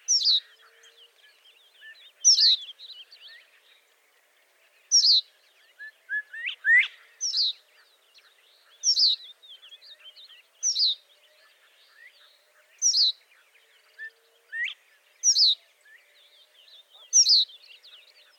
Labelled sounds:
Grey-crowned Yellowthroat (Geothlypis poliocephala)
- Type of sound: call